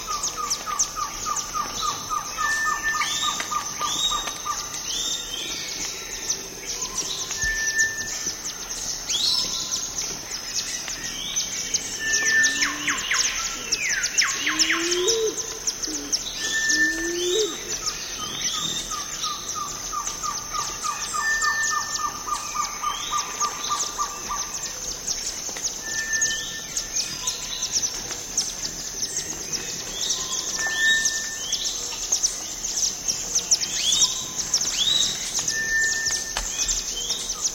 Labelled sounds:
Chapman's Swift (Chaetura chapmani)
- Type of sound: flight call